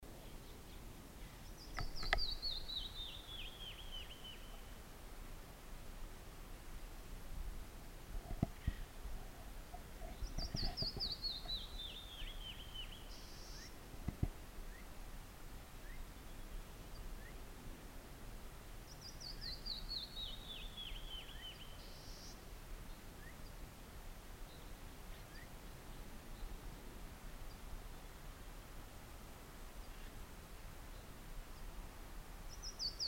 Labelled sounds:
Canyon Wren (Catherpes mexicanus)
- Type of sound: song
- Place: Merced River, Mariposa County, California, United States
- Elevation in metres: 340
- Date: 2016-08-26 06:00
- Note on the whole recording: Equipment: Olympus WS-822 digital recorder with Audio-technica ATR 6550 shotgun